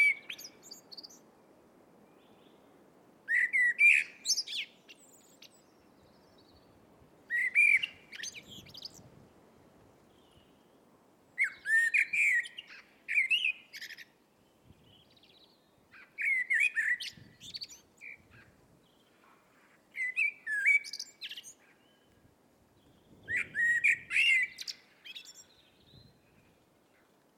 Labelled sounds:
Common Blackbird (Turdus merula)
- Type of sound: song